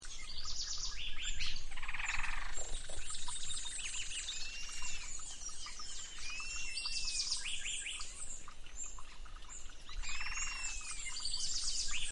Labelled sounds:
Slaty Spinetail (Synallaxis brachyura)
- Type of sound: song
- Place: Colombia RNA Arrierito Antioqueño, Anorí, Antioquia, Colombia
- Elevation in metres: 1650
- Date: 2011-01-30 06:05